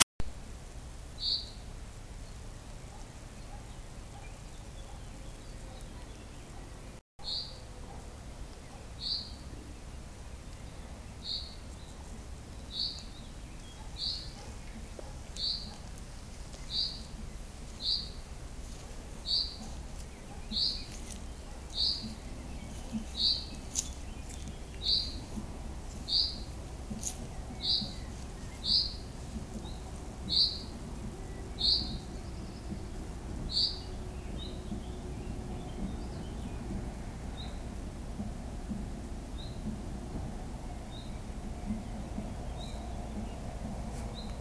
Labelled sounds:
Common Chaffinch (Fringilla coelebs)
- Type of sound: call, rain call
- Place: Dosolo, Provincia di Mantova, Lombardia, Italy
- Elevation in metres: 30
- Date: 2019-05-06 15:00